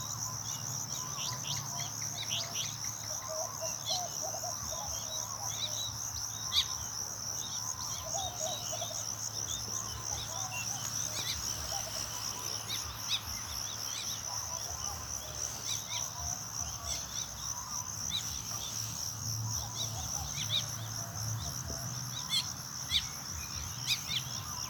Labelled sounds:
White-breasted Woodswallow (Artamus leucorynchus)
- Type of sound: call